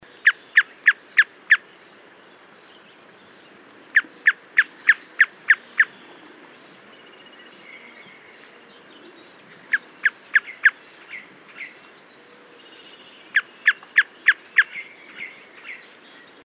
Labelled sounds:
Southern White-fringed Antwren (Formicivora grisea)
- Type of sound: call, song
- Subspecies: grisea
- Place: Jaqueira Private Reserve, State of Pernambuco, Brazil
- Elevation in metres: 700
- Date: 2004-03-23 10:51
- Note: Bushy scrub. Song by male and calls by female. This is Call A in our DVD-ROM 'Birds of Brazil'